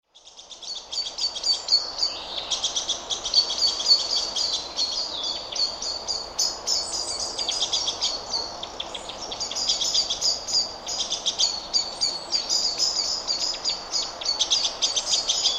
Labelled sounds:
Common Blackbird (Turdus merula)
- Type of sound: alarm call, call
- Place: Veiga da Cruz, Brañas de Laíño, Dodro, A Coruña, Galicia, Spain
- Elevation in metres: 0
- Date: 2023-01-19 18:30
- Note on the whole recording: Calls at dusk